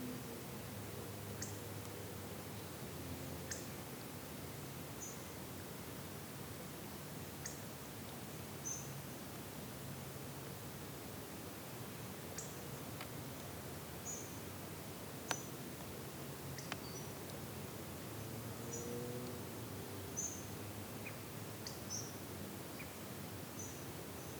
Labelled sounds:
Hawfinch (Coccothraustes coccothraustes)